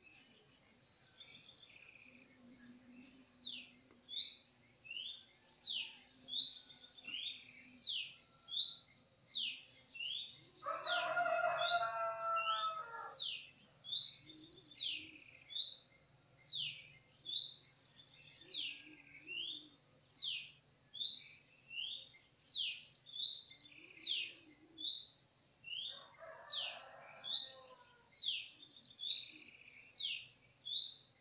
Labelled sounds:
Red-capped Cardinal (Paroaria gularis)
- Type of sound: dawn song
- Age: adult
- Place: Leticia, Leticia, Amazonas, Colombia
- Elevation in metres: 94
- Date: 2022-08-04 05:30
- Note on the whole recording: Su encontró un individuo de la especie, perchado en un arbusto de Aguacate en el patio trasero de mi residencia en la zona urbana de la ciudad de Leticia, Amazonas